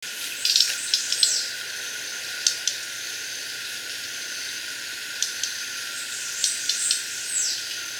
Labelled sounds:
Green Kingfisher (Chloroceryle americana)
- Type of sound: bill snapping
- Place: Três Lagoas, Três Lagoas, Mato Grosso do Sul, Brazil
- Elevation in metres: 320
- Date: 2019-07-26 05:30